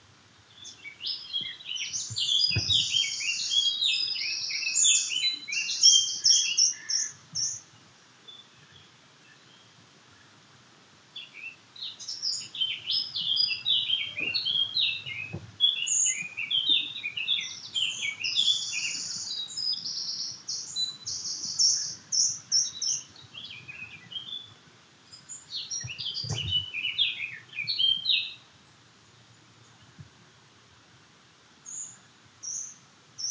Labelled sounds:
Eurasian Blackcap (Sylvia atricapilla)
- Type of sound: song